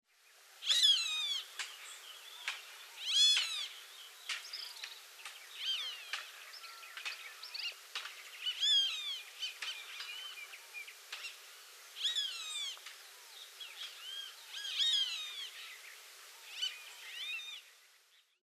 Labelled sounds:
Roadside Hawk (Rupornis magnirostris)
- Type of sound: song
- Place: Santa Elena, Usulutan, El Salvador
- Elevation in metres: 170
- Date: 2013-02-05
- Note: Two birds soaring